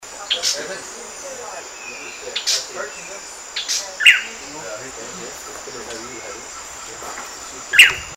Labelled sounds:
Riverside Wren (Cantorchilus semibadius)
- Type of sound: call
- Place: Bosque del Rio Tigre Lodge, Osa Peninsula, Costa Rica
- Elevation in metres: 100
- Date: 2012-07-02
- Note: Next to the lodge